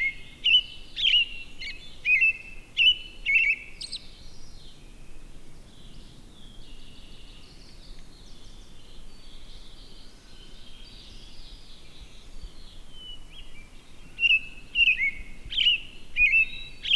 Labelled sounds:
American Robin (Turdus migratorius)
- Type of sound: song